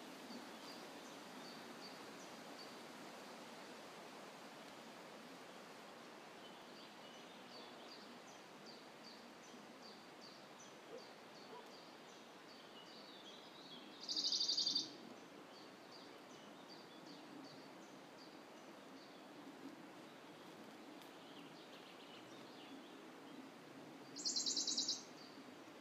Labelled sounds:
Western Bonelli's Warbler (Phylloscopus bonelli)
- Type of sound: song